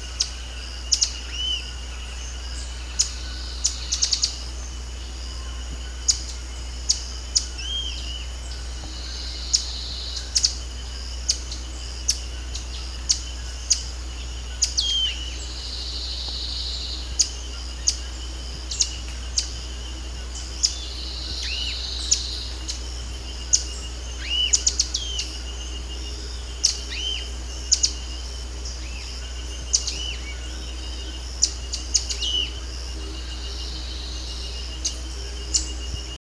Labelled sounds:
Black-throated Antbird (Myrmophylax atrothorax)
- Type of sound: call